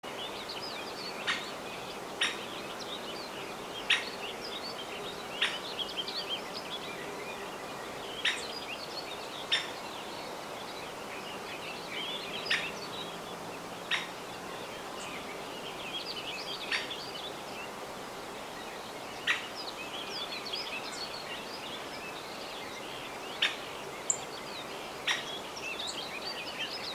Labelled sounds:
White-backed Woodpecker (Dendrocopos leucotos)
- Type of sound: call
- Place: Mikhaylovskiy rayon, Primorskiy kray, Russian Federation
- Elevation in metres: 260
- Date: 2015-04-28 07:00